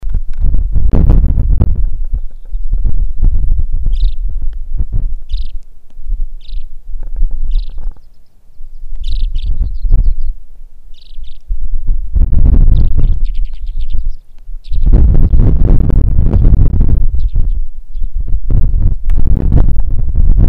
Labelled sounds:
Alpine Accentor (Prunella collaris)
- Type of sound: call, flight call, song
- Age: adult
- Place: Castet, Pyrénées-Atlantiques, Nouvelle-Aquitaine, France
- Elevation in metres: 2000
- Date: 2021-05-09 08:25
- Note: Dryas octopetala land and rocky calcareous scree, north face with wind